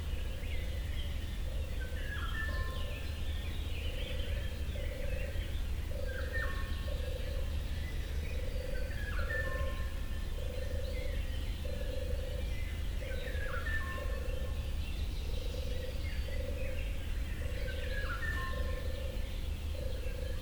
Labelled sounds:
European Turtle Dove (Streptopelia turtur)
- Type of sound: song
- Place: Jelka, Galanta, Trnavský kraj, Slovakia
- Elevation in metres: 120
- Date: 2019-06-01 05:00